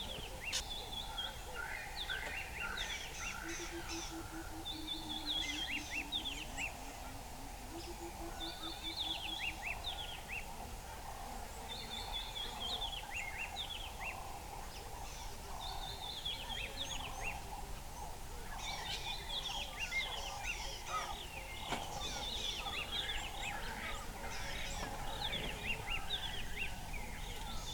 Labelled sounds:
Collared Palm Thrush (Cichladusa arquata)
- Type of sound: song